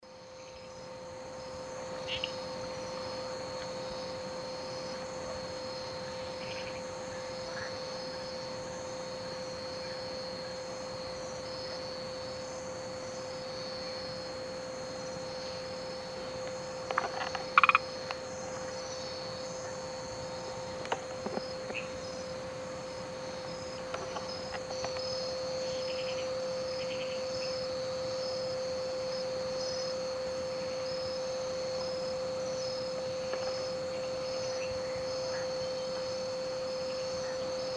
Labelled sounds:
Dendropsophus bifurcus
- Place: Los Rios, Montalvo, Ecuador
- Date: 1983-08-15 20:32
- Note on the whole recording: The mentioned species on the tape by Hoogmoed deviates from the index: the index has been used for the registration ID by Hoogmoed: Hyla bifurca